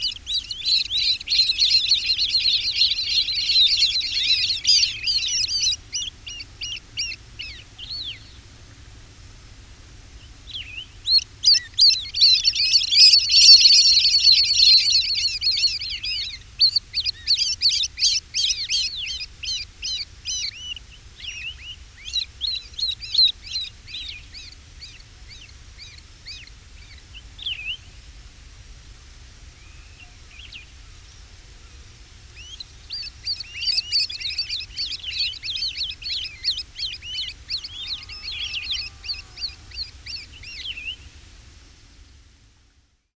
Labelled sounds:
Biscutate Swift (Streptoprocne biscutata)